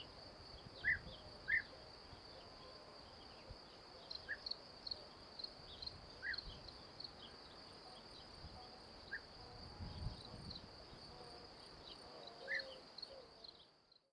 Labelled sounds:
European Bee-eater (Merops apiaster)
- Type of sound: call
- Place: Saint-Jean-Ligoure, Haute-Vienne, Nouvelle-Aquitaine, France
- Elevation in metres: 260
- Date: 2019-05-23 18:10